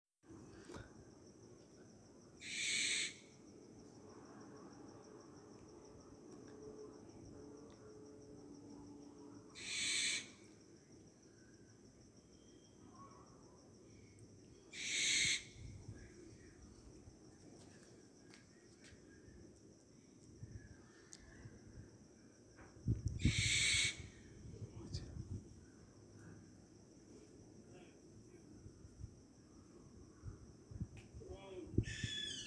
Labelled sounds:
Eastern Barn Owl (Tyto javanica)
- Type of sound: call
- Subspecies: stertens
- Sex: female
- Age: adult
- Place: Rabindra Sarobar, Kolkata, West Bengal, India
- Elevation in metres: 10
- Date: 2021-04-04 17:37
- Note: Two birds, a pair who roosts in our house, even lay eggs every year. Female, is significantly larger and bulkier than male